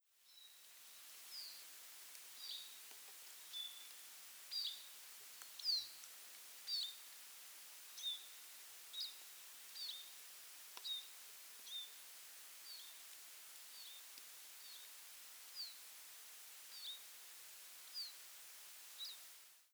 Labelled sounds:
Eurasian Siskin (Spinus spinus)
- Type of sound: flight call
- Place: Kanaküla, Saarde Parish, Viljandi maakond, Estonia
- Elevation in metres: 40
- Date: 2020-03-22 17:00